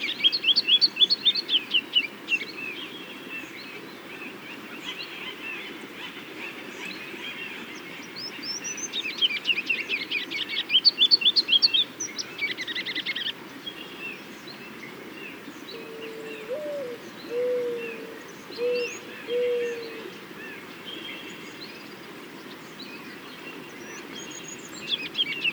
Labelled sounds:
Ruby-crowned Kinglet (Corthylio calendula)
- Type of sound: song